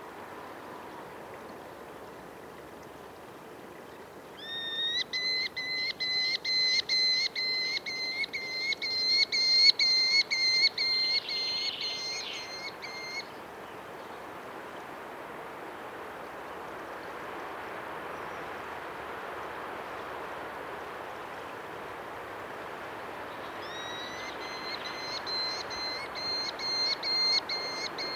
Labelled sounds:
Merlin (Falco columbarius)
- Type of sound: call